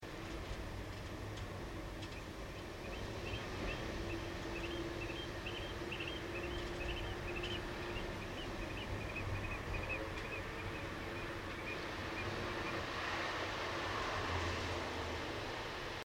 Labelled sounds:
Eurasian Oystercatcher (Haematopus ostralegus)
- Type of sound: call, flight call, nocturnal flight call
- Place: Premià de Mar, Spain
- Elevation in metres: 0
- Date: 2021-03-10 01:00